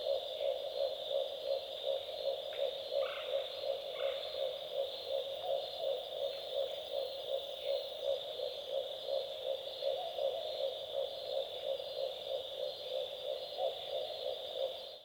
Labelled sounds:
Australian Boobook (Ninox boobook)
- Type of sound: song